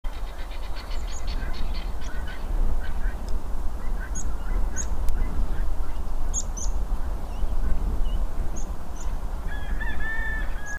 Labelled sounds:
Meadow Pipit (Anthus pratensis)
- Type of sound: flight call
- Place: espartinas, sevilla, andalucía, Spain
- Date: 2017-01-07
- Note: Grabado por audiotrampeo en un olivar avandonado cerca del pueblo donde la gente va a pasear y sacar sus mascotas